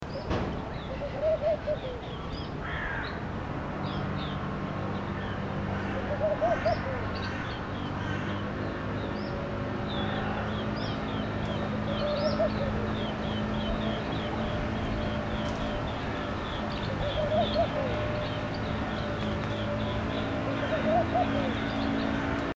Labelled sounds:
Laughing Dove (Spilopelia senegalensis)
- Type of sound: song
- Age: adult
- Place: Abu Simbel, Aswan Governorate, Egypt
- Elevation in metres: 200
- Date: 2022-01-21 08:30